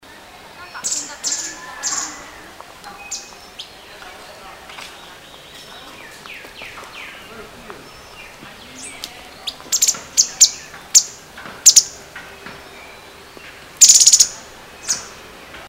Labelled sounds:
Grey-headed Canary-flycatcher (Culicicapa ceylonensis)
- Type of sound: alarm call, call
- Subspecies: calochrysea
- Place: India Wildgrass Lodge, Golaghat, Assam, India
- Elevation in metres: 90
- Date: 2012-11-24 16:30